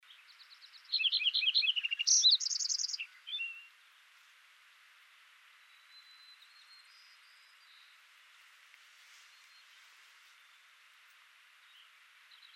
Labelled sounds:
Lincoln's Sparrow (Melospiza lincolnii)
- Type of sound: song
- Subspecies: lincolnii
- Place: Jasper National Park, Division No. 15, Alberta, Canada
- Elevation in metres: 2000
- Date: 2014-06-11 06:26